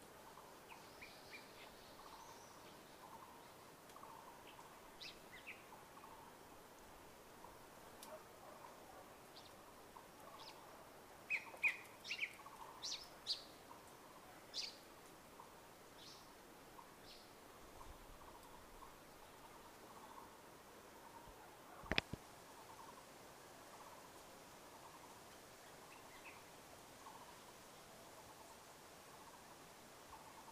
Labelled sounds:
Bronzed Drongo (Dicrurus aeneus)
- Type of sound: song